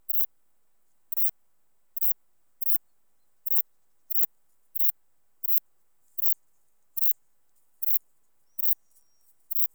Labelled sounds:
Ephippiger diurnus
- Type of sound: calling song
- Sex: male
- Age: adult
- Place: Otterlo, Ede, Gelderland, Netherlands
- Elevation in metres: 30
- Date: 2018-09-14 13:40